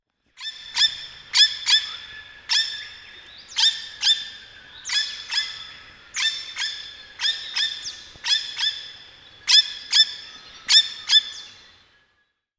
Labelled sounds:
Crimson Rosella (Platycercus elegans)
- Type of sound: call
- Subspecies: flaveolus
- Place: Darlington Point, New South Wales, Australia
- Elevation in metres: 130
- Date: 2013-10-17 12:30